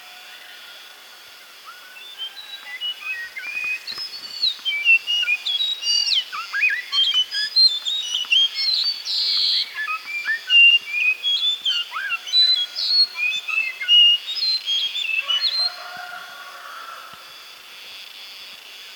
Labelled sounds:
Blue Whistling Thrush (Myophonus caeruleus)
- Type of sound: song
- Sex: male
- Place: Ban Luang Resort, Doi Ang Khang, Chang Wat Chiang Mai, Thailand
- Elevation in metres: 1700
- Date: 2014-03-01 05:45
- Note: One male in gardens of Ban Luang Resort at 1700m. Still completely dark